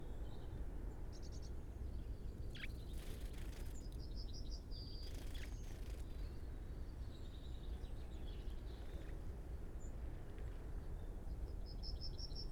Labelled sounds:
Eurasian Tree Sparrow (Passer montanus)
- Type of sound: call
- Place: Ryedale District (near West Lutton), North Yorkshire, England, United Kingdom
- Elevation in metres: 100
- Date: 2015-02-18 08:02